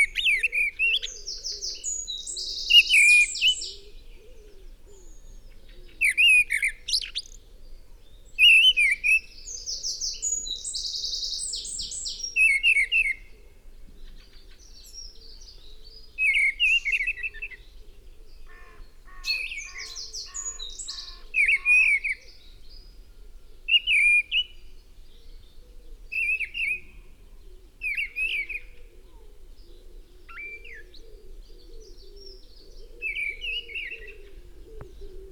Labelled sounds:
Mistle Thrush (Turdus viscivorus)
- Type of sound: song